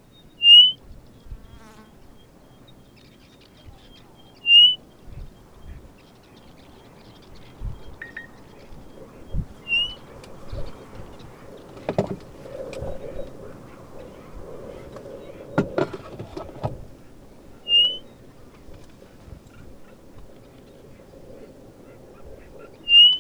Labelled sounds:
Cape Longclaw (Macronyx capensis)
- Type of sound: call